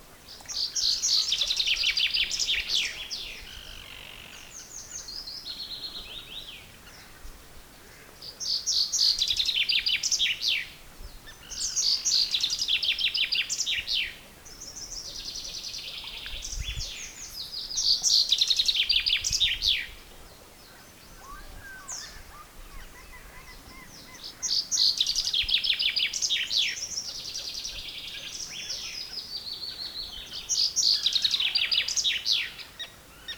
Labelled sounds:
Common Chaffinch (Fringilla coelebs)
- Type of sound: song